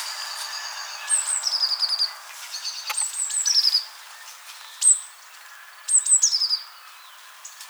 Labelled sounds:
Eurasian Blue Tit (Cyanistes caeruleus)
- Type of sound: song
- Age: adult
- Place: Ervedal, Avis, Portalegre, Portugal
- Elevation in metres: 200
- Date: 2022-10-18 09:00